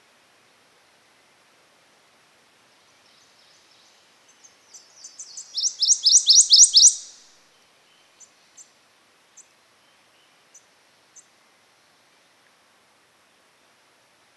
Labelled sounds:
Prothonotary Warbler (Protonotaria citrea)